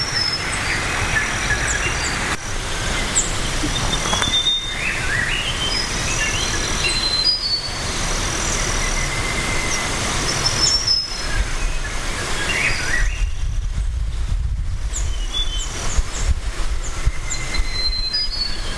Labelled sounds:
Blue Nuthatch (Sitta azurea)
- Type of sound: call
- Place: Fraser's Hill, Pahang, Malaysia
- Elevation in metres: 1200
- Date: 2012-11-04 08:55
- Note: the high pitched sharp "tzit" notes. ID by James Eaton